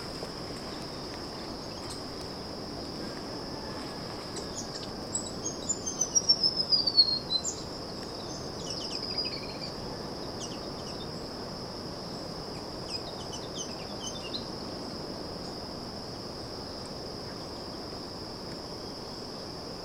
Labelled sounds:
Grey Fantail (Rhipidura albiscapa)
- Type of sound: call